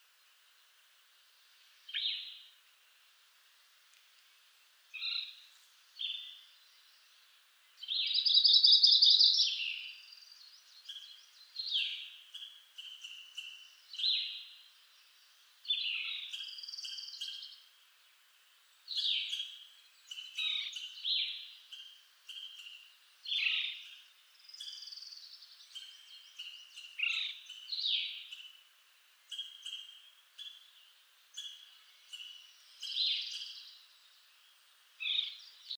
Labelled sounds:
Swainson's Thrush (Catharus ustulatus)
- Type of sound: call